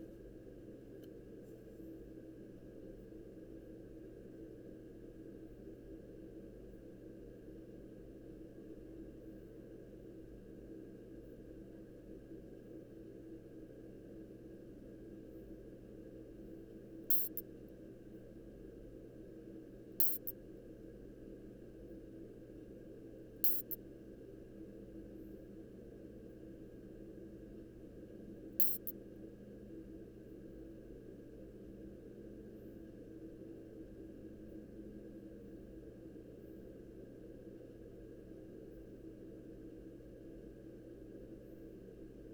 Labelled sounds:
More-modest Plump Bush-cricket (Isophya modestior)
- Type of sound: calling song
- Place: Novi Sad - Frushka Gora hills, Serbia
- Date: 2007-06-18 00:00